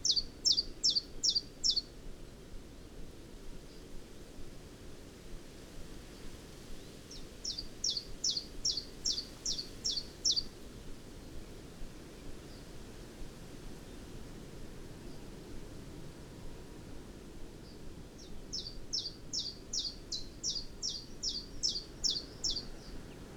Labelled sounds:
Common Chiffchaff (Phylloscopus collybita)
- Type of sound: song